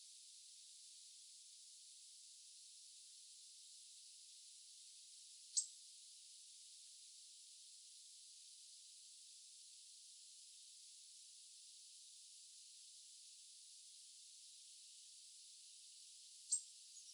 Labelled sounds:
Hawfinch (Coccothraustes coccothraustes)
- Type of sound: call